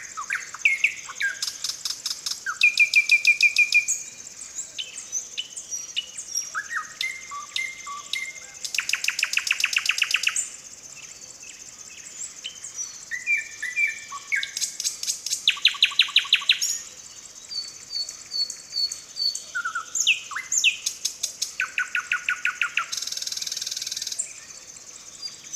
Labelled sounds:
Thrush Nightingale (Luscinia luscinia)
- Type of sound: song